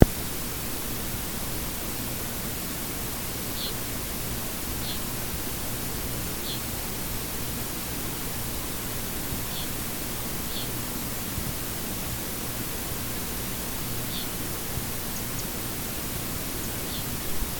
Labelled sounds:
Puerto Rican Tody (Todus mexicanus)
- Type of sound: call
- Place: La Parguera, Puerto Rico
- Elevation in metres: 5
- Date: 1994-04-27